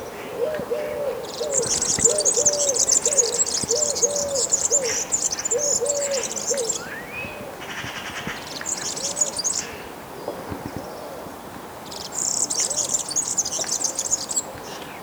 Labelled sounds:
European Serin (Serinus serinus)
- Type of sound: song
- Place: Parque de los Jesuítas, Salamanca, Castilla y León, Spain
- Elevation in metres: 800
- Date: 2023-01-22 10:00
- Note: Parque urbano. Ave en lo alto de un álamo. Audacity norm. -3 dB Tascam low cut 220 Hz